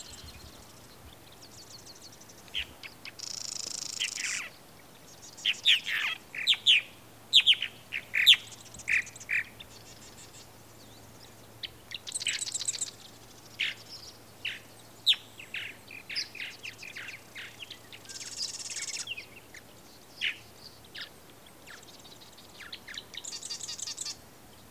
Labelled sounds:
Purple Martin (Progne subis)